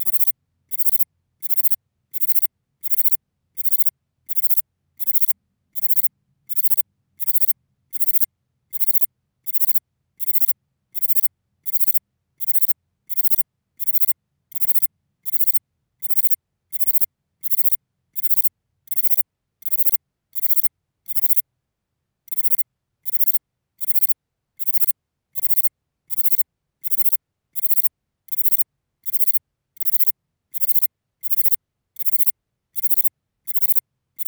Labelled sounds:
Platycleis intermedia
- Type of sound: calling song